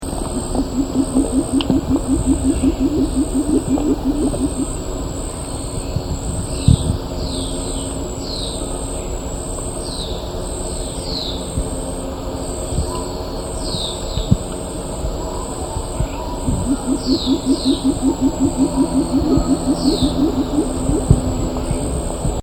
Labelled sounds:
Biak Coucal (Centropus chalybeus)
- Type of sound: song
- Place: Wirmaker, Biak, Papua, Indonesia
- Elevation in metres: 90
- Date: 2007-04-26 09:22